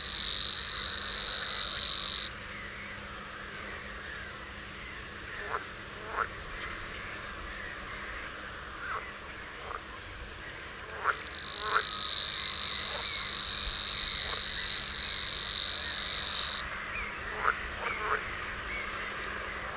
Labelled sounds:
Savi's Warbler (Locustella luscinioides)
- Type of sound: song